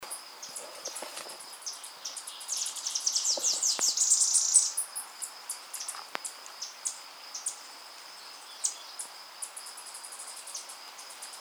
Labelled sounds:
Worm-eating Warbler (Helmitheros vermivorum)
- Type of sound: 'flight' song, call
- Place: Wildcat Mountain WMA, Morris Co, NJ, United States
- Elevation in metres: 280
- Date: 2012-05-12 11:10
- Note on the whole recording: Natural vocalizations from two birds (one probably the same as in XC101626) chasing through low vegetation (1-3m up) along rocky ridgetop with oak and hickory. One bird had wings hanging and quivering and tail cocked